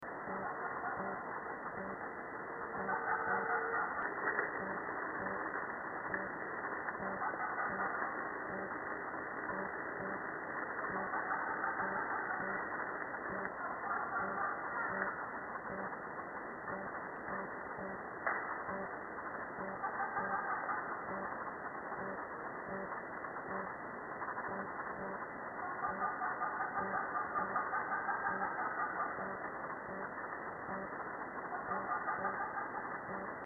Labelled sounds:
Red-throated Caracara (Ibycter americanus)
- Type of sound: song
- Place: Ome Ecological Station, Purite River, Amazonas dep. 70 Km N of Leticia, Colombia
- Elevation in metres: 110
- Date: 2009-07-12
- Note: Group (>2) in tree top